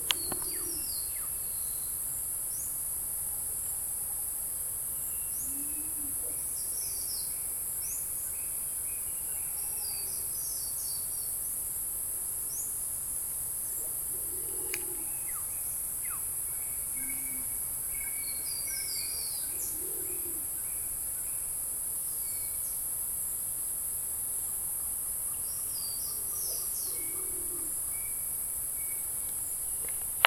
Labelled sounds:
Green Imperial Pigeon (Ducula aenea)
- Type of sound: call
- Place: Near Tekek, on Tioman Island, Malaysia
- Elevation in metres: 50
- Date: 2018-06-07 08:00